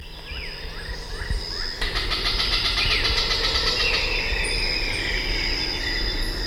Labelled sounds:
Guttulate Foliage-gleaner (Syndactyla guttulata)
- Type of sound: song
- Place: Rancho Grande area, Aragua, Venezuela
- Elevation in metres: 1200
- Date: 1995-03-25 05:30
- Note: ID certainty 100%. (Archiv. tape 16 side A track 25 seq. A)